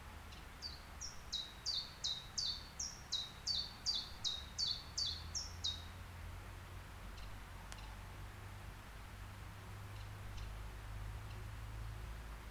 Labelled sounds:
Common Chiffchaff (Phylloscopus collybita)